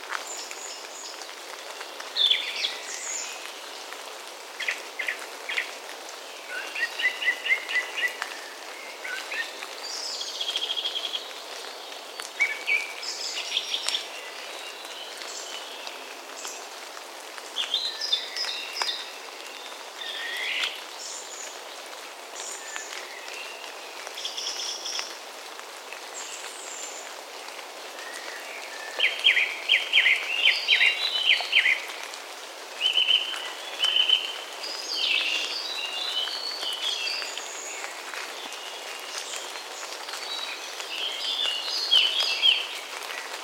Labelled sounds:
Song Thrush (Turdus philomelos)
- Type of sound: song